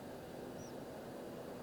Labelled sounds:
Tree Pipit (Anthus trivialis)
- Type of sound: nocturnal flight call
- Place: Saja and Nansa valleys (near Puente San Miguel), Cantabria, Cantabria, Spain
- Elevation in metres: 30
- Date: 2020-04-09 03:42